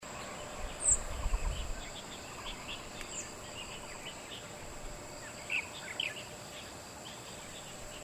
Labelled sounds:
Brown-headed Thrush (Turdus chrysolaus)
- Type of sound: flight call
- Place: Fongde Village, Shanshang Township, Tainan County, Taiwan
- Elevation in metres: 40
- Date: 2014-04-01 06:41